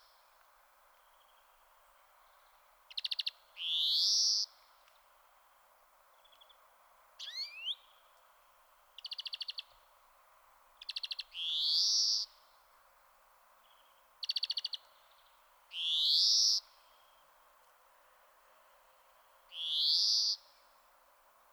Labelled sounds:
European Greenfinch (Chloris chloris)
- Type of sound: song